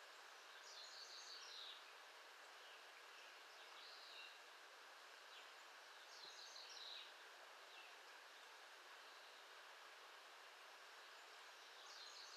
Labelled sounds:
Eared Quetzal (Euptilotis neoxenus)